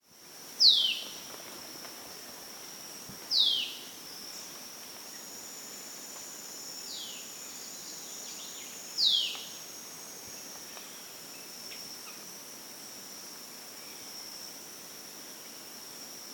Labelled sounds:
Fulvous Shrike-Tanager (Lanio fulvus)
- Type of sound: call
- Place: Cabo Frio camp -- Biological Dynamics of Forest Fragments Project, Brazil
- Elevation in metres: 160
- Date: 2018-07-15 08:22